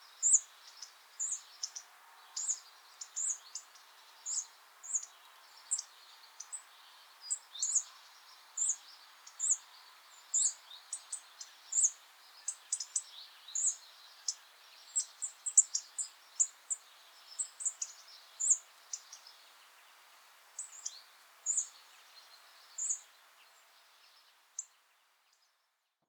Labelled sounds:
Hawfinch (Coccothraustes coccothraustes)
- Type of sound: flight call